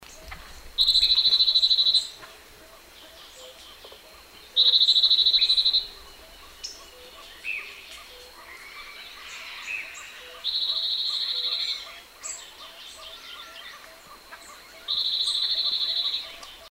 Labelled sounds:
Trilling Gnatwren (Ramphocaenus melanurus)
- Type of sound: song
- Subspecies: rufiventris
- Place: Tikal National Park, old airstrip, Peten, Guatemala
- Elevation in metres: 240
- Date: 2013-03-11 07:00
- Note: One bird seen here in the undergrowth moving through vine tangles. After playback of XC125936